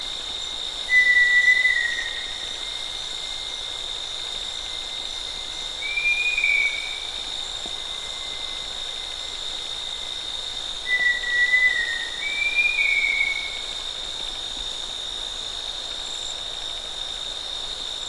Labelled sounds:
Little Tinamou (Crypturellus soui)
- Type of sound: song
- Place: Camturama area, Amazonas, Venezuela
- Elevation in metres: 50
- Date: 1997-03-28 18:00
- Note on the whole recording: ID certainty 100%. (Archiv. tape 58 side B track 19 seq. A)